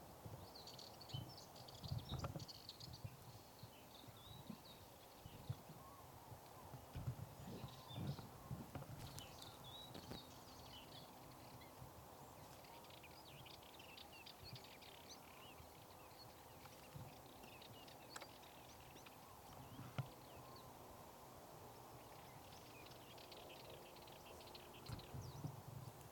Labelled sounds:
Sardinian Warbler (Curruca melanocephala)
- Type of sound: song
- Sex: male
- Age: adult
- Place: Arles, Bouches-du-Rhône, Provence-Alpes-Côte d'Azur, France
- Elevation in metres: 0
- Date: 2021-02-06 10:00